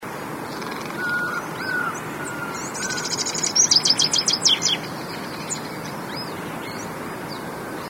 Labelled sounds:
Pale-headed Brushfinch (Atlapetes pallidiceps)
- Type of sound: duet, song
- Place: Azuay: upper Yunguilla Valley, Ecuador
- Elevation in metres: 1650
- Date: 2002-03-06 06:50